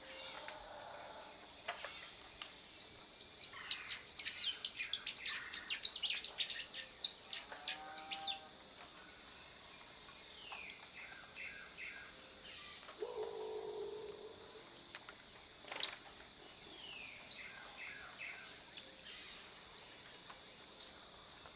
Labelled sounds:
Louisiana Waterthrush (Parkesia motacilla)